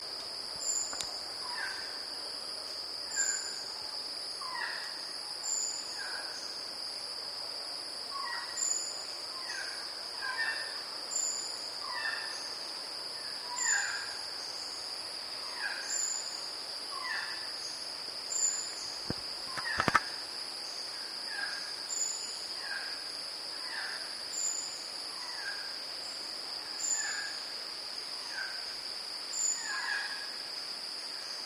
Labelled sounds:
Oriental Dwarf Kingfisher (Ceyx erithaca)
- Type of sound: call
- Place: Lewoleba, Lembata, Nusa Tenggara, Indonesia
- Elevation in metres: 5
- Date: 2009-11-30 06:00